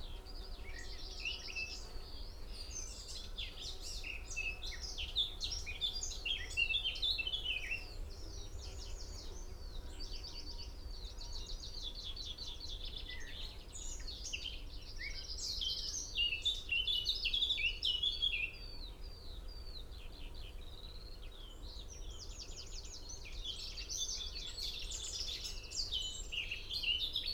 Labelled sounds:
Eurasian Blackcap (Sylvia atricapilla)
- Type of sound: song